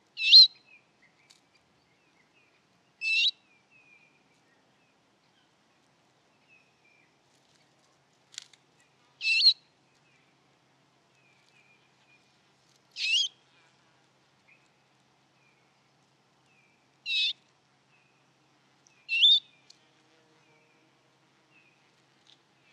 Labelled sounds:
Willow Warbler (Phylloscopus trochilus)
- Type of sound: call